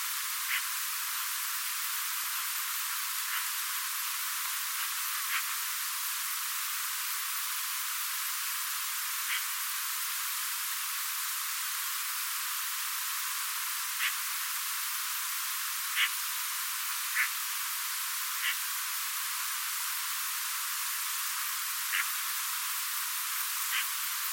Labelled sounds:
Eurasian Magpie (Pica pica)
- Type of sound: call